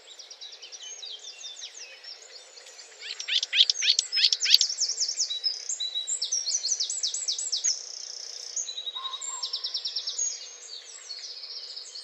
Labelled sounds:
Marsh Warbler (Acrocephalus palustris)